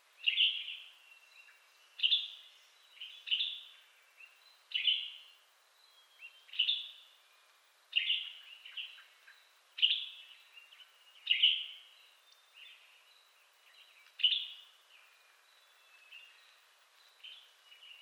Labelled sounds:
Western Tanager (Piranga ludoviciana)